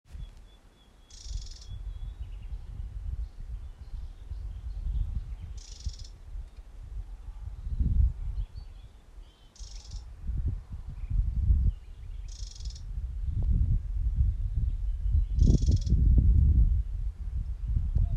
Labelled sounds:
Moltoni's Warbler (Curruca subalpina)
- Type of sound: call
- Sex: male
- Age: adult
- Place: Arrondissement de Sartène (near Monacia-d'Aullène), Corse-du-Sud, Corse, France
- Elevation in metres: 0
- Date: 2023-04-21 08:40